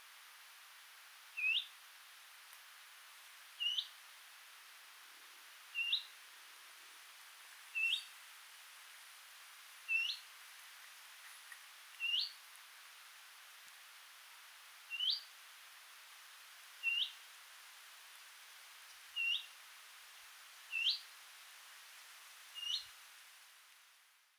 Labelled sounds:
Willow Warbler (Phylloscopus trochilus)
- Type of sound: call